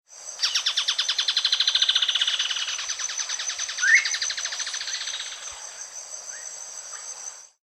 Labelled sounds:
Parker's Spinetail (Cranioleuca vulpecula)
- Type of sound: song
- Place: Explornapo, Loreto, Peru
- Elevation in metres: 120
- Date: 2010-07-25 17:45